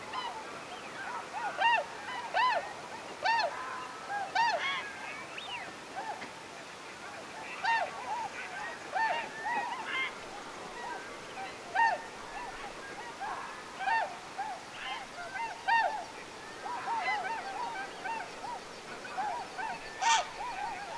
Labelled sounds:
Tundra Swan (Cygnus columbianus)
- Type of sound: nocturnal flight call
- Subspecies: bewickii
- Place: Radonvilliers, Aube, Grand Est, France
- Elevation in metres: 140
- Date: 2022-01-01 00:30